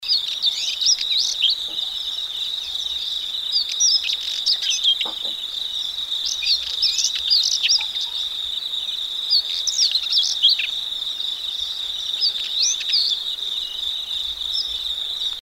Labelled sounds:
Madagascar Stonechat (Saxicola sibilla)
- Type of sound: song
- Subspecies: sibilla
- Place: Andasibe, Perinet, Toamasina, Madagascar
- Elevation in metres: 950
- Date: 2013-11-06 05:00